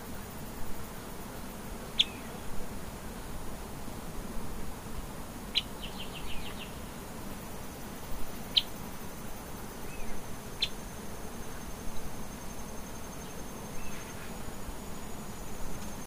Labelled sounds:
Rufous-sided Crake (Laterallus melanophaius)
- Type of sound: alarm call